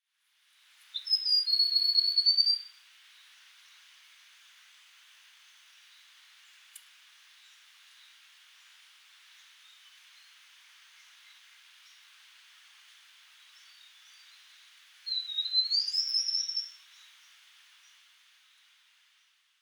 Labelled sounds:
Grey-throated Babbler (Stachyris nigriceps)
- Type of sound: song
- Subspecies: rileyi
- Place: Tad Fane, Paksong KM38, Champasak, Laos
- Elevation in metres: 950
- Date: 2021-03-20 07:15